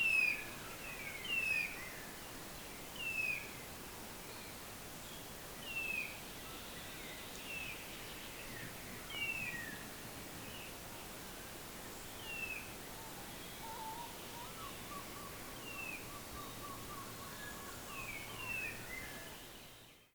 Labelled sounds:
Azores Bullfinch (Pyrrhula murina)
- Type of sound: call